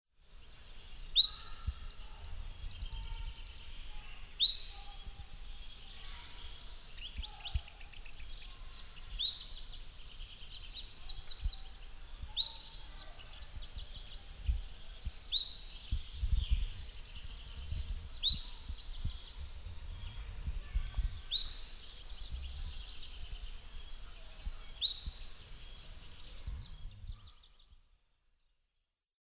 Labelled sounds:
Cordilleran Flycatcher (Empidonax occidentalis)
- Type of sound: call
- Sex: male
- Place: Spencer Canyon Campground, Santa Catalina Mountains, Pima County, Arizona, United States
- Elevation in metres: 2400
- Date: 2018-06-24 07:42
- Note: Calling from open pine woodland with scattered oaks